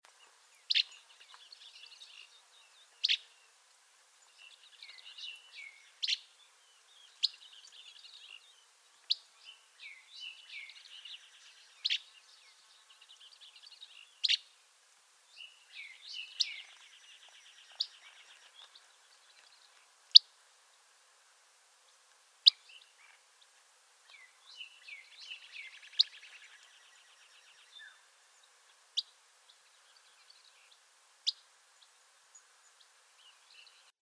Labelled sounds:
American Grey Flycatcher (Empidonax wrightii)
- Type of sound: call
- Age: adult
- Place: Round Valley, Chiricahua Mountains, Cochise Co., Arizona, United States
- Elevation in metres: 1300
- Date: 2020-04-15 07:35
- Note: migrant giving wit calls and tsi-burrt (Pieplow) phrases from interior and semi-exposed perches in a hackberry clump